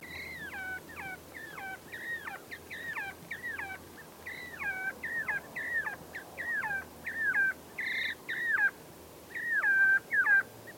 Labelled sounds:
Mountain Quail (Oreortyx pictus)
- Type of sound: call
- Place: Mile 0.75, Upper Big Tujunga Canyon Road, San Gabriel Mountains, Los Angeles County, California, United States
- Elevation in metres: 1100
- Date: 2014-03-15 07:50
- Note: Natural vocalizations by multiple mountain quail in an area of chaparral. This area burned in 2009. Equipment: Olympus LS-10S, Telinga 22 inch paraboloid, and a Sennheiser ME62 microphone. Modifications to the file: cropped